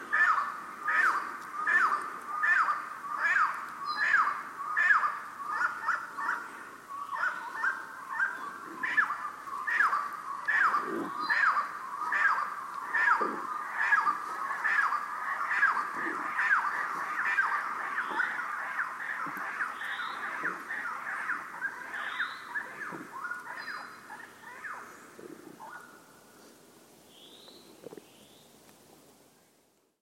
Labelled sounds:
Long-tailed Wood Partridge (Dendrortyx macroura)
- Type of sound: song
- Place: Volcán Las Palomas; Coajomulco, Huitzilac, Morelos, Mexico
- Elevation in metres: 3200
- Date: 2015-12-28 18:14
- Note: Song of a flock from beneath trees, coordinated with other two bird flocks situated toward north and south of same flank of the volcano. After record, some partridges were heard from branches of trees. Sound recorded with built-in microphones of Sony PCM-M10 recorder. Distance of recorder from sound source: 20 meters. Amplified with Audacity sound editor